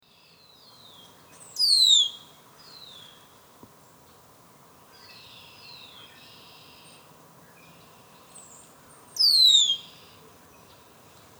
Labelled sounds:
Red-winged Blackbird (Agelaius phoeniceus)
- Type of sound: call
- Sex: male
- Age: adult
- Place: HBHS Hollis, Hillsborough County, New Hampshire, United States
- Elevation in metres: 130
- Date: 2020-04-08 10:00